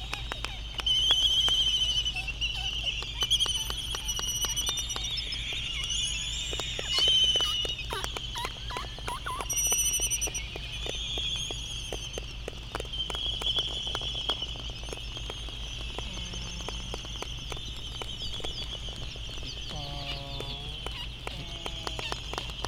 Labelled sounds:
Laysan Albatross (Phoebastria immutabilis)